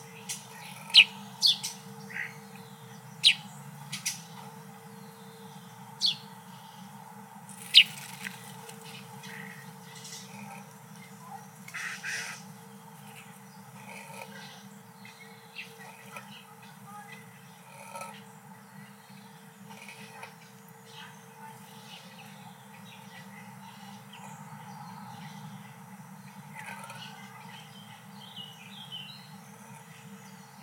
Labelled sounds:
Eurasian Tree Sparrow (Passer montanus)